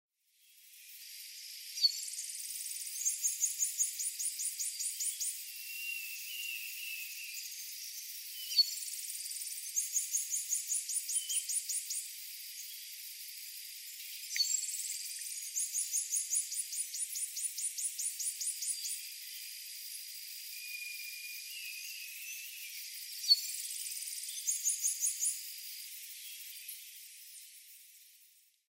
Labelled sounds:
Slate-colored Seedeater (Sporophila schistacea)
- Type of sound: song
- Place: Altos de Maria, El Valle, Panama
- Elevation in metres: 1000
- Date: 2008-03-06 08:30